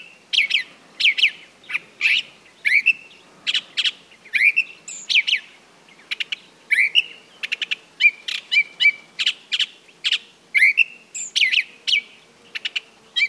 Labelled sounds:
California Thrasher (Toxostoma redivivum)
- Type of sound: song
- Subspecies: redivivum
- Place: Los Padres National Forest, Santa Barbara, California, United States
- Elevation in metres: 1700
- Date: 2017-09-11 11:30